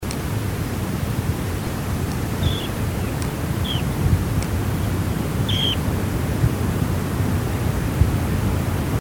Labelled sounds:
Dunlin (Calidris alpina)
- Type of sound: call
- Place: Keldsnor, Denmark
- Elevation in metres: 1
- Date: 1987-08-16
- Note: Tape ref. A_52-54